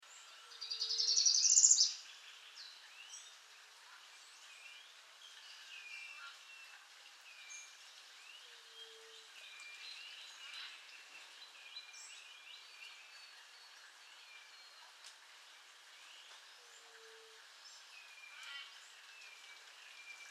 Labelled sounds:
Tropical Parula (Setophaga pitiayumi)
- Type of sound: song
- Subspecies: pulchra
- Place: Copala, Concordia, Sinaloa, Mexico
- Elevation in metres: 500
- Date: 2019-04-23 08:05
- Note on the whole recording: six widely-spaced songs